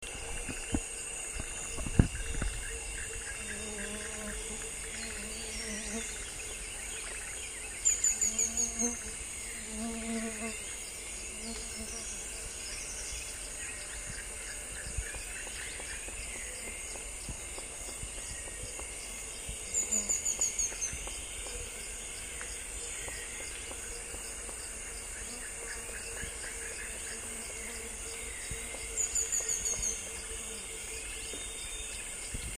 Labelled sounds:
African Piculet (Sasia africana)
- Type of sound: call
- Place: Aboabo, Ghana
- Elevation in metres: 200
- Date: 2013-01-16 09:10
- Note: Female (same as in previous recording uploaded here) seen well in secondary rain forest with dense undergrowth. Repeated brief trills. Tapping in background was a Naked-faced Barbet excavating a hole high in a dead tree